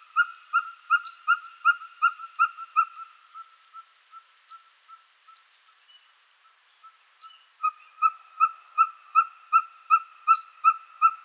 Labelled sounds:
Ferruginous Pygmy Owl (Glaucidium brasilianum)
- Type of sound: song